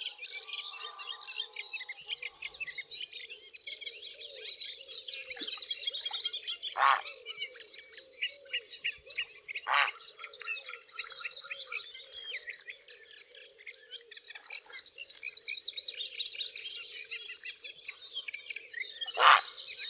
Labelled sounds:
Grey Heron (Ardea cinerea)